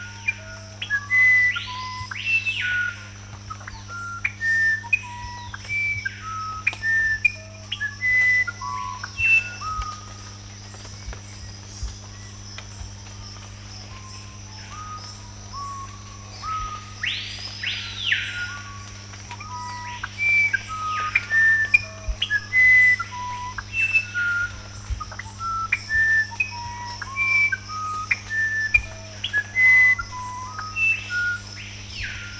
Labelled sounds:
Musician Wren (Cyphorhinus arada)
- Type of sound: song
- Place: Cocha Cashu Biological Station, Manu National Park, Peru
- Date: 2001-09-06
- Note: series of songs. Habitat: Evergreen lowland forest, Flood plain forest. Ref: CC6A362